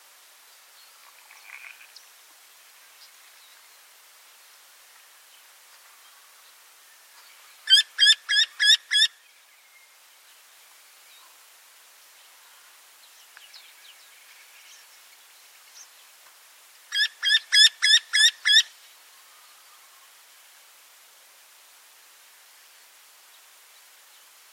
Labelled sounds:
Red-throated Wryneck (Jynx ruficollis)
- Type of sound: song